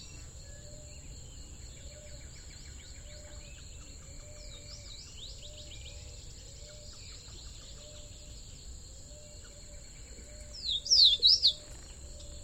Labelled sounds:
Cinnamon-rumped Seedeater (Sporophila torqueola)
- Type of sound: song